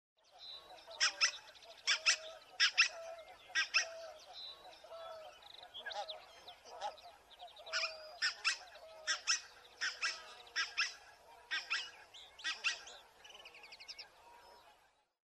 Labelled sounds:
Red-breasted Goose (Branta ruficollis)
- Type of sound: call
- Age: adult
- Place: Scherpenisse, Tholen, Zeeland, Netherlands
- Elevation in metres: 0
- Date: 2023-04-09 09:00
- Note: A single bird amidst a large group of Barnacle Geese. Wild origin doubtful however